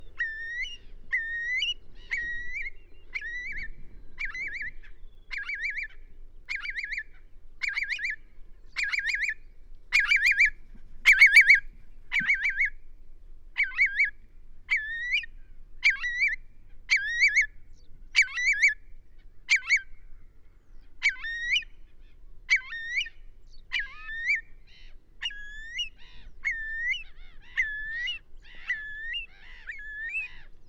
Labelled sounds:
Eurasian Curlew (Numenius arquata)
- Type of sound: alarm call
- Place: Brånsjön, Vännäs, Västerbotten County, Sweden
- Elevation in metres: 70
- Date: 2018-06-24 20:00